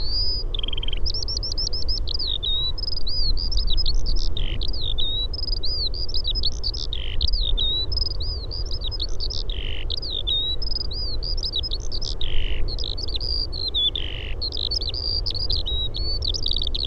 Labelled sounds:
Eurasian Skylark (Alauda arvensis)
- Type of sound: song